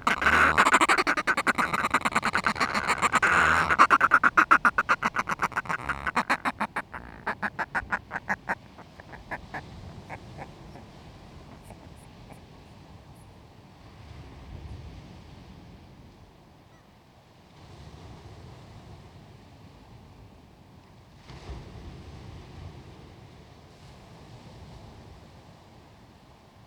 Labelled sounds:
Northern Fulmar (Fulmarus glacialis)
- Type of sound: call